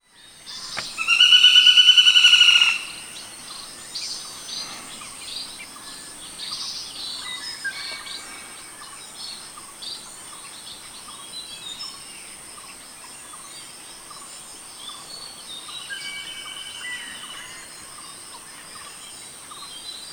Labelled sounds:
Rufous Woodpecker (Micropternus brachyurus)
- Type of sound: drumming, song
- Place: HQ & Campground, Phu Suan Sai (Na Haeo) National Park, Thailand
- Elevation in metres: 1000
- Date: 2014-07-06 06:45